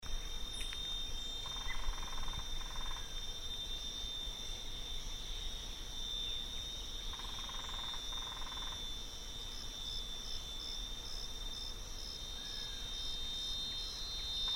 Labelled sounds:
Rusty-necked Piculet (Picumnus fuscus)
- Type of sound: drumming
- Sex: male
- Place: Corumbiara State Park, Pimenteiras do Oeste, State of Rondônia, Brazil
- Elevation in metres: 160
- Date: 2018-09-14 08:30
- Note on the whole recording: One pair detected high in the canopy of seasonally flooded forest (dry at the time) from the male's drumming. Responded to play-back of Picumnus exilis, the female coming low and singing while the male stayed high drumming